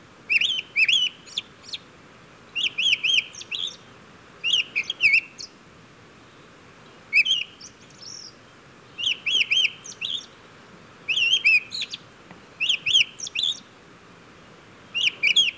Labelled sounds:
Chiguanco Thrush (Turdus chiguanco)
- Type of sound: song